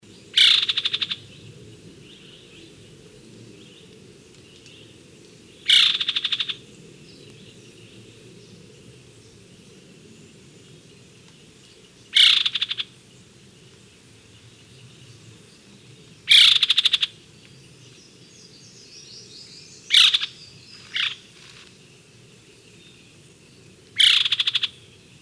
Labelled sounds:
Masked Trogon (Trogon personatus)
- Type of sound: male alarm
- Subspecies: assimilis
- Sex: male
- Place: Pichincha: Tandayapa ridge 3 km SSW Tandayapa, Ecuador
- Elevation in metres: 2300
- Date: 1993-09-22 7:15